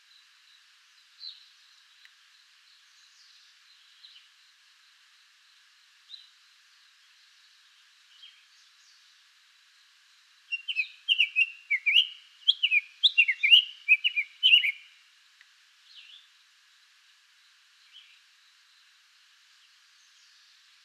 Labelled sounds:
Summer Tanager (Piranga rubra)
- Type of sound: song